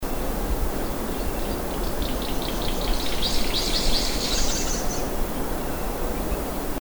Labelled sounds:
King of Saxony Bird-of-paradise (Pteridophora alberti)
- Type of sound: song
- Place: Yabohema, Baliem Valley, Papua, Indonesia
- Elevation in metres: 2700
- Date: 2008-08-12